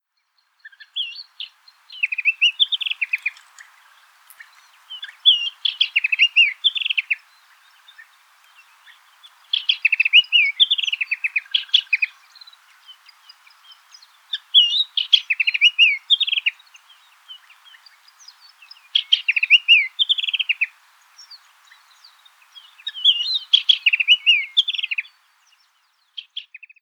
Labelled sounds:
Chestnut-vented Warbler (Curruca subcoerulea)
- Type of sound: call
- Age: adult
- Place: City of Matlosana (near Klerksdorp), Southern DC, North West, South Africa
- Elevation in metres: 1300
- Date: 2019-11-01 05:30
- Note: Calling from within thick shrub